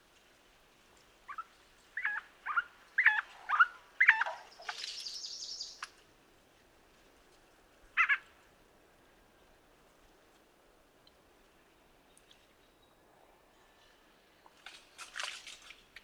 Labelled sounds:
Spotted Wren (Campylorhynchus gularis)